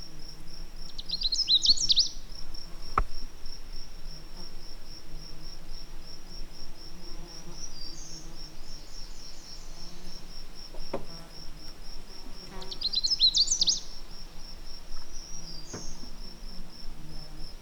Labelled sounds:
Canada Warbler (Cardellina canadensis)
- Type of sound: song